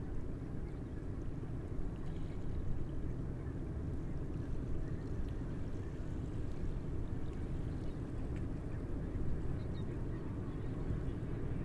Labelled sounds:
Pink-footed Goose (Anser brachyrhynchus)